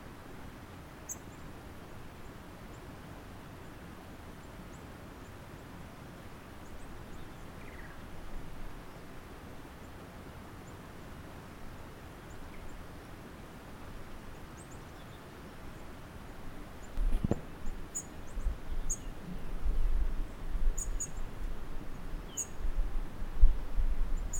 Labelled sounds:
Scarlet-tufted Sunbird (Nectarinia johnstoni)